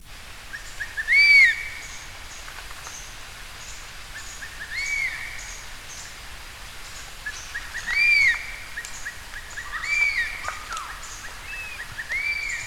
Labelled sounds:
Black Hawk-Eagle (Spizaetus tyrannus)
- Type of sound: ID certainty 100%. (Archiv. tape 332 side A track 28 seq. A)